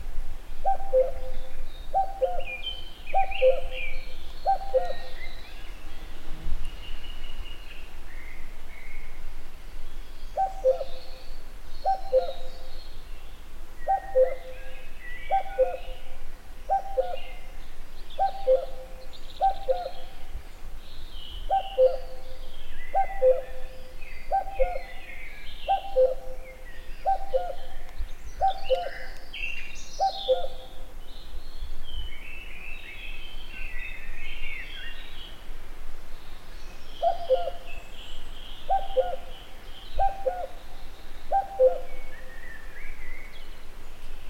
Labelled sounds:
Common Cuckoo (Cuculus canorus)
- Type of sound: song
- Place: Gmina Komańcza (near Darow), sanocki, Województwo podkarpackie, Poland
- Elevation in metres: 550
- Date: 2018-05-29 20:30
- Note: on the top of tree in a forest (mainly beech)